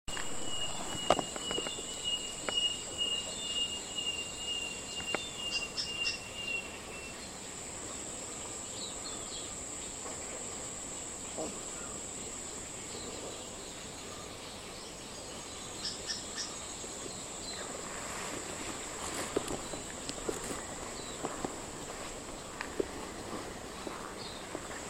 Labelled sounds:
White-eared Monarch (Carterornis leucotis)
- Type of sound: call
- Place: Cassowary House, Kuranda, Queensland, Australia
- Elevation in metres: 360
- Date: 2013-12-24 16:30